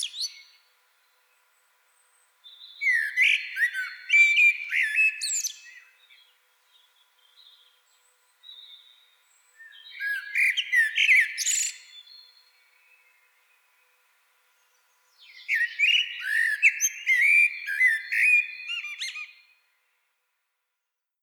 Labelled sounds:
Common Blackbird (Turdus merula)
- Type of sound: song